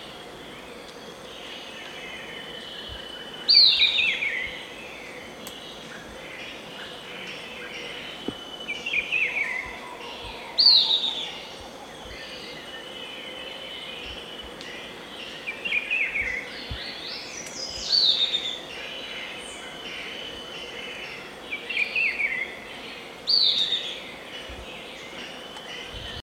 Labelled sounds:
Euler's Flycatcher (Lathrotriccus euleri)
- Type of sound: call